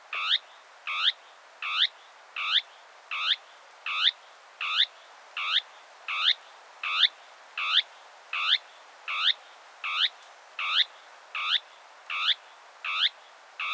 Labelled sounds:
Dusky Tapaculo (Scytalopus fuscus)
- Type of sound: song